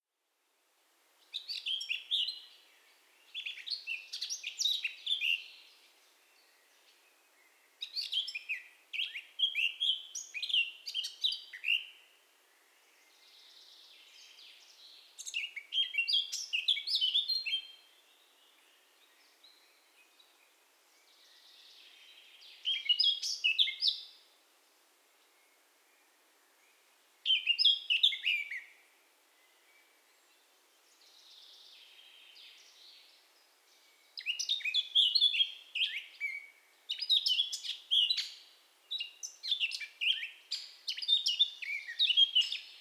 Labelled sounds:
Eurasian Blackcap (Sylvia atricapilla)
- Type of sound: song
- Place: ROD Browarnik (near Tychy), Tychy, śląskie, Poland
- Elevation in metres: 260
- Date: 2020-05-13 18:10